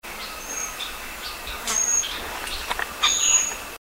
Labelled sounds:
Yellow-olive Flatbill (Tolmomyias sulphurescens)
- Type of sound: song
- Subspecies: cinereiceps
- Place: Biotopo Cerro Cahui, Peten, Guatemala
- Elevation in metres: 320
- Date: 2013-03-11 14:00
- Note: A common species in the lowlands. Open dry forest habitat